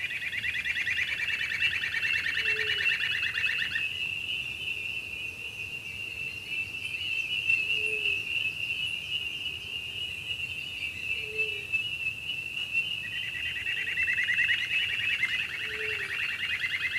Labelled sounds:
Black-banded Woodcreeper (Dendrocolaptes picumnus)
- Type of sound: song